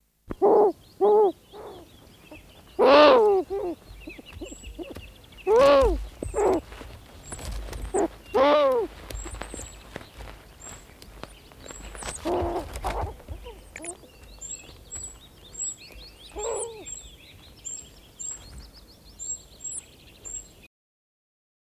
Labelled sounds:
Long-eared Owl (Asio otus)
- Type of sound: call
- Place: Wark Forest, Northumberland, United Kingdom
- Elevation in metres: 260
- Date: 1994-05-28 20:00